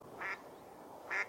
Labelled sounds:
Mallard (Anas platyrhynchos)
- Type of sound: call
- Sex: female
- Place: Agrate Brianza (near Zona Industr. Viale delle Industrie), Provincia di Monza e della Brianza, Lombardia, Italy
- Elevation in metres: 150
- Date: 2016-12-25 10:16
- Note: I removed background noise, by using Audacity: "Noise Removal"